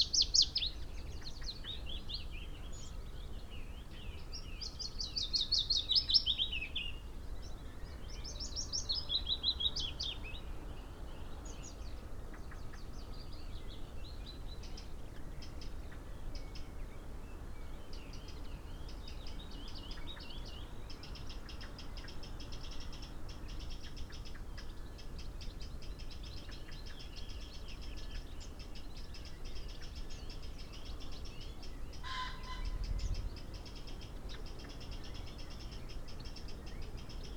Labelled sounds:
Willow Warbler (Phylloscopus trochilus)
- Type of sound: song